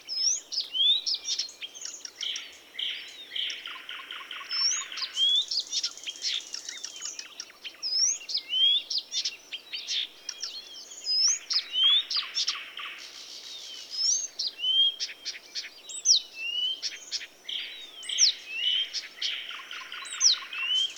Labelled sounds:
Blyth's Reed Warbler (Acrocephalus dumetorum)